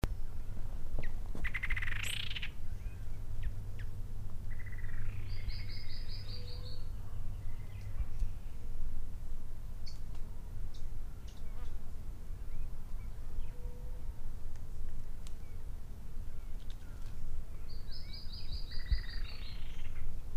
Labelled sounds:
Rusty-winged Antwren (Herpsilochmus frater)
- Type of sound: call, song
- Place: Finca Ramírez, vereda Ayacucho, San Cayetano, Norte de Santander, Colombia
- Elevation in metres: 550
- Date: 2009-12-19 08:00
- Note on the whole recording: BSA 751